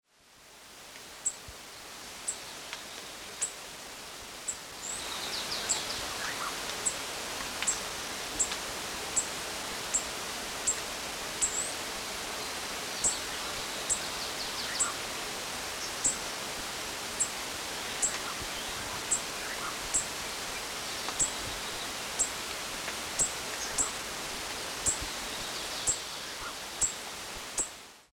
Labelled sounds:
Yellow-breasted Brushfinch (Atlapetes latinuchus)
- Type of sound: alarm call
- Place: Quebrada Honda (arriba), Zamora-Chinchipe, Ecuador
- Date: 1998-04-22